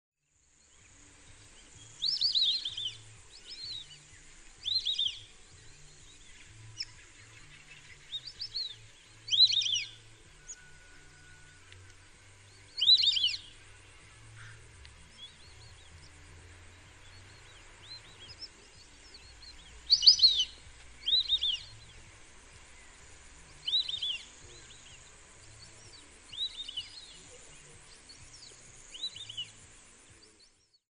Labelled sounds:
White-faced Whistling Duck (Dendrocygna viduata)
- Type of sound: call
- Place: Ankarafantsika NP, Mahajanga, Madagascar
- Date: 2012-10-09 17:30